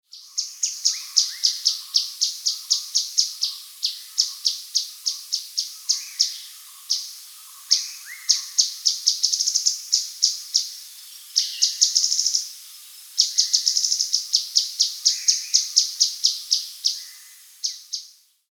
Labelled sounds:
Grey-headed Canary-flycatcher (Culicicapa ceylonensis)
- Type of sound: call
- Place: Khao Yai National Park, Nakhon Ratchasima, Thailand
- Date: 1997-02-11